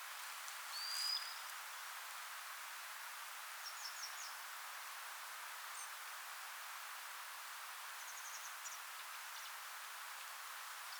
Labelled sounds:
Common Sandpiper (Actitis hypoleucos)
- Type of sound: song
- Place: Rechka Mishiha village at Baikal Ringing Station, Tankhoy, Irkutsk, Russian Federation
- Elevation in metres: 461
- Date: 2018-05-27 13:44